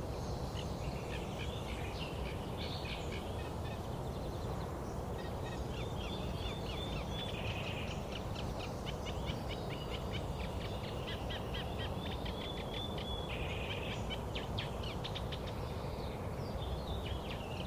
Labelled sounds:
African Reed Warbler (Acrocephalus baeticatus)
- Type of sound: song